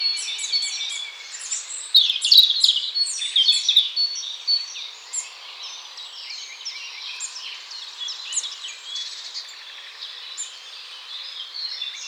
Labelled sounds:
Common Chaffinch (Fringilla coelebs)
- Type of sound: call, nuptial call
- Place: Davron, Yvelines, Île-de-France, France
- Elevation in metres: 110
- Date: 2020-05-02 07:00
- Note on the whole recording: Not 100% sure. Could also be Blue Tit